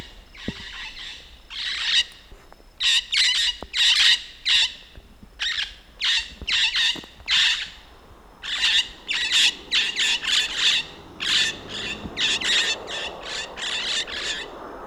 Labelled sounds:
Red-billed Parrot (Pionus sordidus)
- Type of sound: flight call
- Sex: female, male
- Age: adult
- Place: San Martín: Afluente ca. 30 km NE of Florida, Peru
- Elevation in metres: 1400
- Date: 2022-11-13 15:30